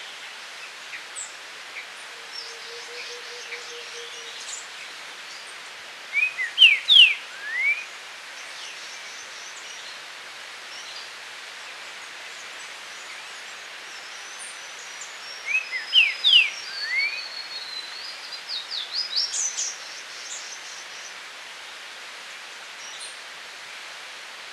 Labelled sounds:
Green-winged Saltator (Saltator similis)
- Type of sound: song